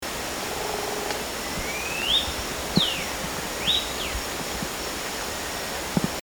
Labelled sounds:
Pale-bellied Mourner (Rhytipterna immunda)
- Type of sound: song
- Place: Caracaraí, Roraima, Brazil
- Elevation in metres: 50
- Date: 2018-11-08 07:00